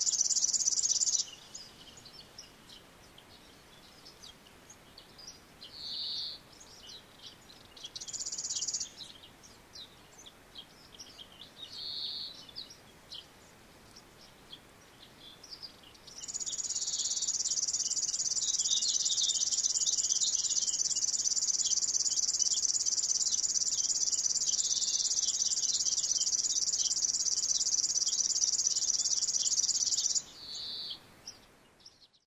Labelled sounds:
River Warbler (Locustella fluviatilis)
- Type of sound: song